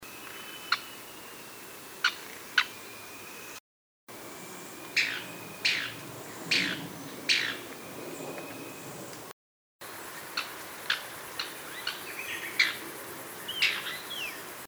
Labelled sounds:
Rufous-crowned Tody-Flycatcher (Poecilotriccus ruficeps)
- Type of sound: call
- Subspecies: melanomystax
- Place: Reserva Rio Blanco, Aguas de Manizales, Manizales, Colombia
- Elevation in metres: 2580
- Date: 2012-04-19 15:04
- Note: Montane forest edge. After playback